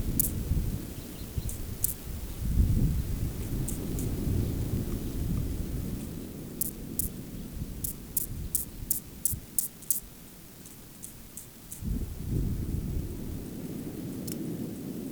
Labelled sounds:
Ochrilidia socotrae
- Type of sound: calling song